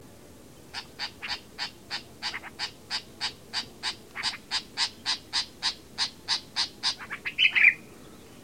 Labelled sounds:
Red-tailed Shrike (Lanius phoenicuroides)
- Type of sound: call
- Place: Khawr Dhurf, Oman
- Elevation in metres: 0
- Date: 2018-11-13 11:00